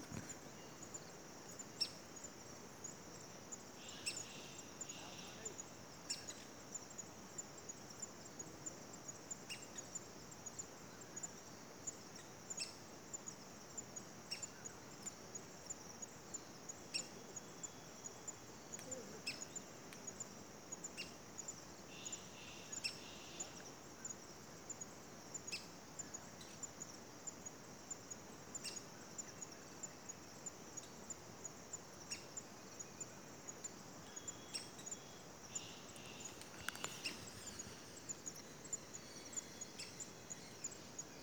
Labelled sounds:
Indian Spotted Creeper (Salpornis spilonota)
- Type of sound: call